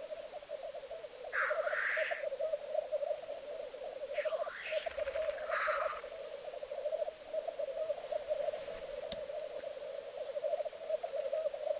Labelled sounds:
Black Grouse (Lyrurus tetrix)
- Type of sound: lekking